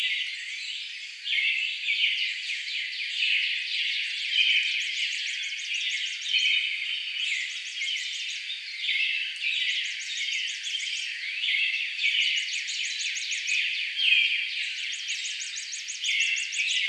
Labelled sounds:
Chipping Sparrow (Spizella passerina)
- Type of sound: call
- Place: Hendrix Habitat - Fairview, Williamson County, Tennessee, United States
- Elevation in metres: 260
- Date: 2020-06-24 05:00
- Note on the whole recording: There are a lot of "high pitch" bursts throughout recording. Recorded unattended